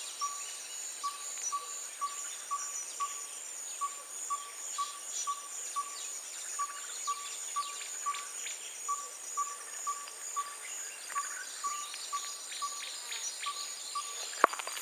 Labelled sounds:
Yellow-rumped Tinkerbird (Pogoniulus bilineatus)
- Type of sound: call